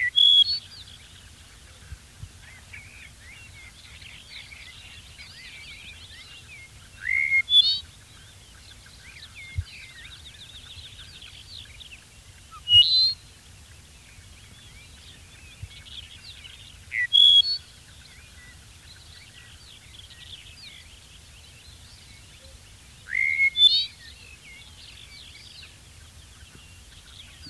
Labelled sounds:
Dupont's Lark (Chersophilus duponti)
- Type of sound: song